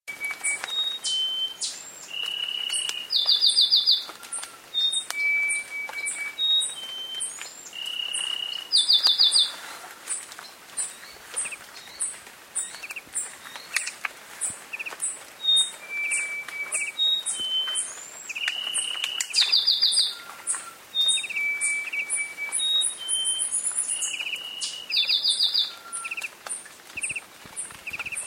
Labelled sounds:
Chestnut-breasted Wren (Cyphorhinus thoracicus)
- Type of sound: song
- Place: ECOAN Lodge, Abra Patricia, San Martin, Peru
- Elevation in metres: 2000
- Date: 2014-09-07 08:00
- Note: Behind the lodge in good temperate forest. Low down